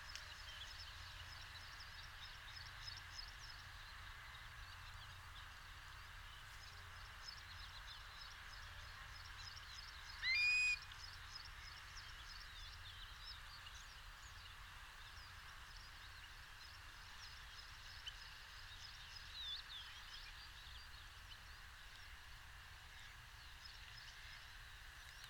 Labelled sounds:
Eurasian Stone-curlew (Burhinus oedicnemus)